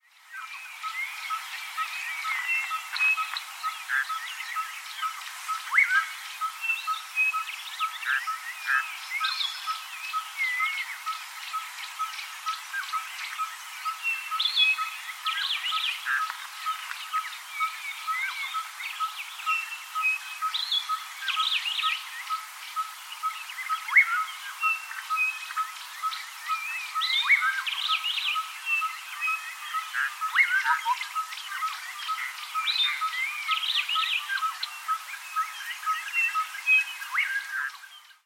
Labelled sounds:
Chinspot Batis (Batis molitor)
- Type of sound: call, song
- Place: Tharfield (near Port Alfred), Eastern Cape, South Africa
- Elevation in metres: 20
- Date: 2016-09-02 07:24